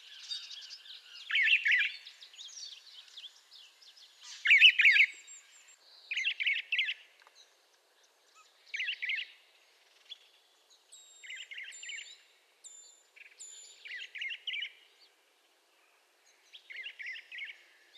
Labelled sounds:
Crissal Thrasher (Toxostoma crissale)
- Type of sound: call